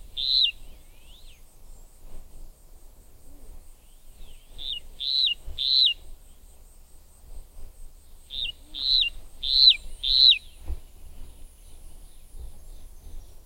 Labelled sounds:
Javan Bush Warbler (Locustella montis)